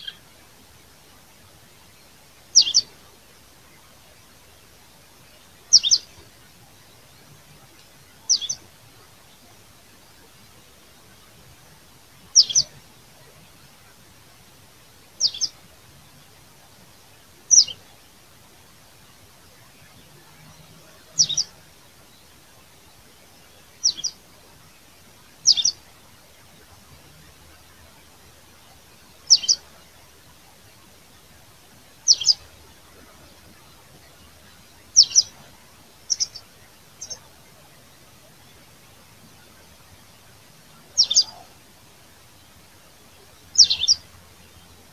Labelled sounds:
White Wagtail (Motacilla alba)
- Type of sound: song